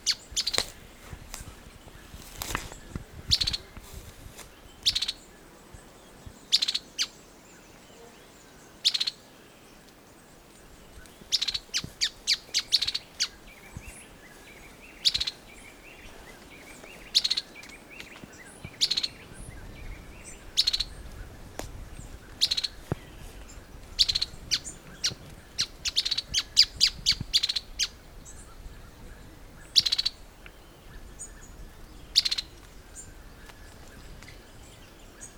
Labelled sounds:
White-throated Tyrannulet (Mecocerculus leucophrys)
- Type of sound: song